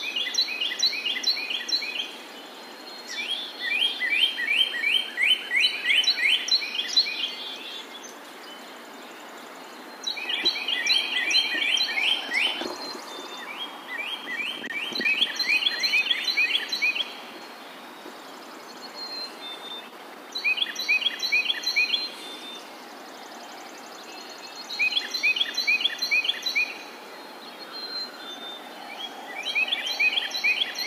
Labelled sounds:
Carolina Wren (Thryothorus ludovicianus)